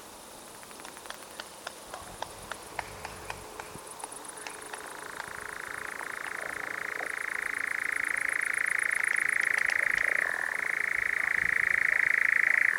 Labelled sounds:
European Nightjar (Caprimulgus europaeus)
- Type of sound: song